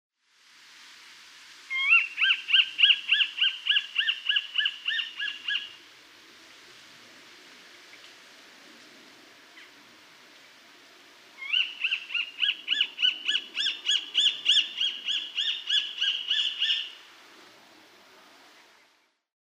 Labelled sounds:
Roadside Hawk (Rupornis magnirostris)
- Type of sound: Call
- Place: Embalse de Tominé, Cundinamarca, Colombia
- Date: 2021-11-27 11:00